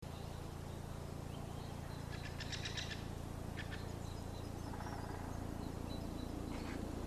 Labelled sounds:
Great Spotted Woodpecker (Dendrocopos major)
- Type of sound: alarm call
- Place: Heiligenberg (Heidelberg), Karlsruhe, Baden-Württemberg, Germany
- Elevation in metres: 440
- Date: 2019-02-25 10:02